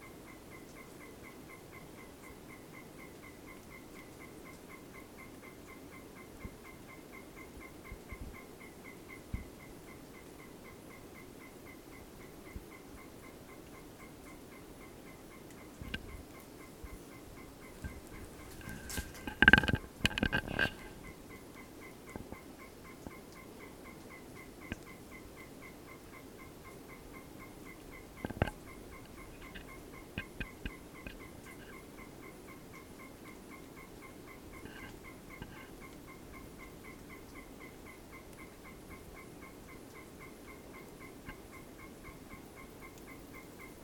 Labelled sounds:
Long-tailed Tapaculo (Scytalopus micropterus)
- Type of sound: call